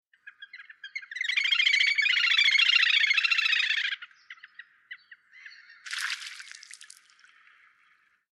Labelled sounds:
Little Grebe (Tachybaptus ruficollis)
- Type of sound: song
- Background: (Achtergrond: Kokmeeuw)
- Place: Smientenplas, Kallo, Oost-Vlaanderen, Belgium
- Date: 2007-04-08 09:40